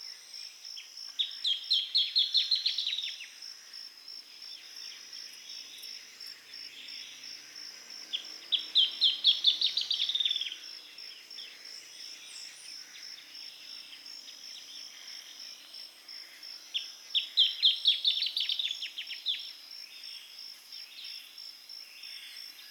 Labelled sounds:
Striated Antbird (Drymophila devillei)
- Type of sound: song